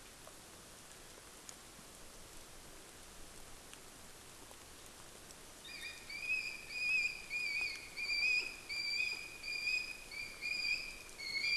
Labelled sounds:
Bald Eagle (Haliaeetus leucocephalus)
- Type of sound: call
- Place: Alder Island, Haida Gwaii, British Columbia, Canada
- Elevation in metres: 30
- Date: 2012-04-30 07:00
- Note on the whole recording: No modifications of recording made with SM2. Nest is nearby